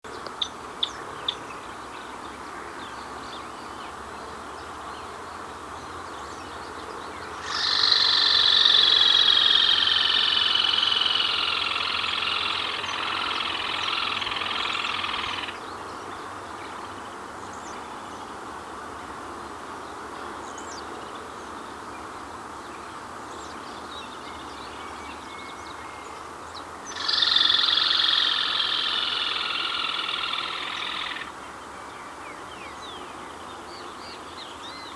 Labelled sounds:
Rufous-sided Crake (Laterallus melanophaius)
- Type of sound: call, song
- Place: 07001 Arroio Santa Bárbara - Pelotas, Rio Grande do Sul, Brazil
- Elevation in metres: 0
- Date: 2006-11-09 06:42